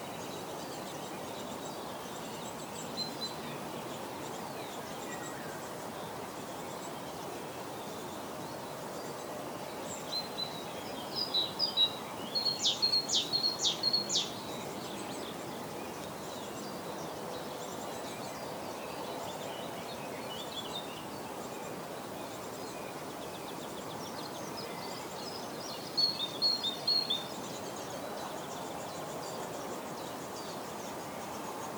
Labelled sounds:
Great Tit (Parus major)